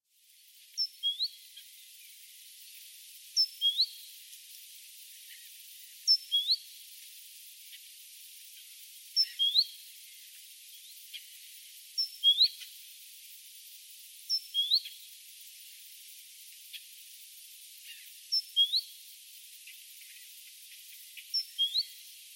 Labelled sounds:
Great Tit (Parus major)
- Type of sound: call
- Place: Vorarlberger Rheindelta, Austria
- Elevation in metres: 400
- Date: 2015-03-21